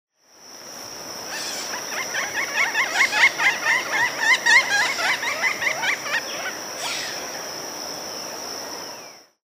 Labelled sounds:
Pileated Woodpecker (Dryocopus pileatus)
- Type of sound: call
- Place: Merritt Island NWR, Center Rd, Brevard County, Florida, United States
- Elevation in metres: 0
- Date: 2018-04-21 07:28